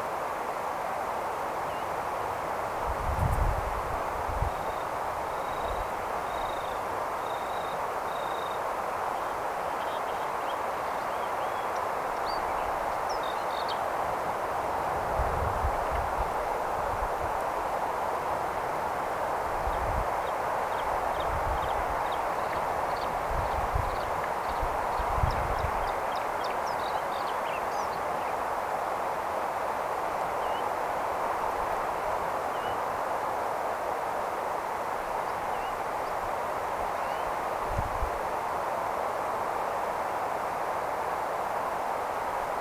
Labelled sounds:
Bluethroat (Luscinia svecica)
- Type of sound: song